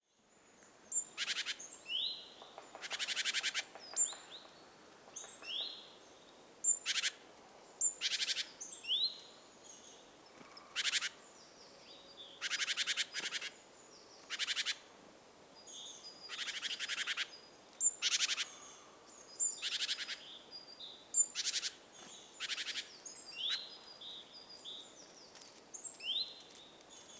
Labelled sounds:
Great Tit (Parus major)
- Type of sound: alarm call, call
- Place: ROD Browarnik (near Tychy), Tychy, śląskie, Poland
- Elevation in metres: 260
- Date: 2021-01-31 10:15